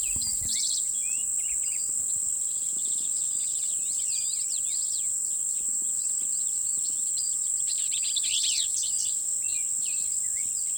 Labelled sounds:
Bell's Vireo (Vireo bellii)
- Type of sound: song
- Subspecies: bellii
- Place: 4 (near Mansfield), Red River Parish, Louisiana, United States
- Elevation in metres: 40
- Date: 2015-06-28 09:37
- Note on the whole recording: Fol xc 268651-immediately after. Breeding. Begins at 0:07